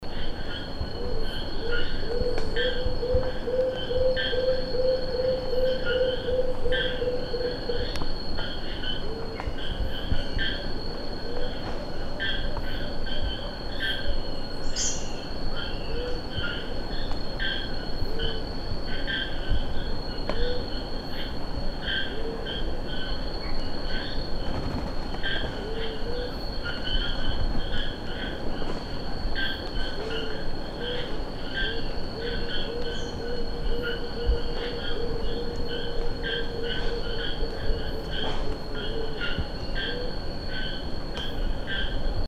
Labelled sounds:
Yellow-bibbed Fruit Dove (Ptilinopus solomonensis)
- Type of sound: song
- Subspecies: ocularis
- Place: Chupukama Ridge Guadalcanal 1360m, Solomon Islands
- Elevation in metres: 1350
- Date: 2015-09-12 17:44